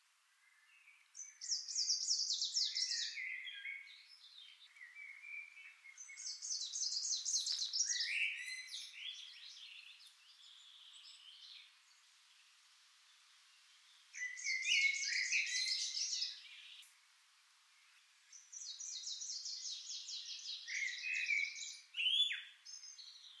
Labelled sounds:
Greenish Warbler (Phylloscopus trochiloides)
- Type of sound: song
- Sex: male
- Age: adult
- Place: Uppsala, Uppsala, Uppsala län, Sweden
- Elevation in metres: 30
- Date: 2021-05-28 16:30